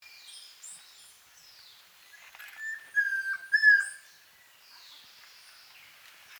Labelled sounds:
Chestnut-crowned Antpitta (Grallaria ruficapilla)
- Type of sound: song
- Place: Manaure, Cesar, Colombia
- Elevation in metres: 2300
- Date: 2019-10-25 08:30
- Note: About 10m away in cloud forest